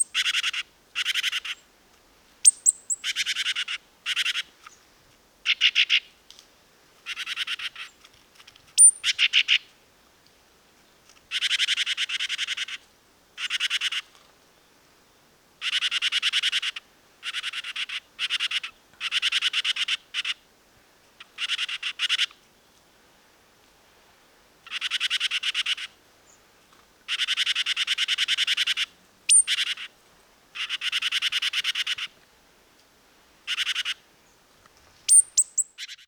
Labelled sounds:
Great Tit (Parus major)
- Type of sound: alarm call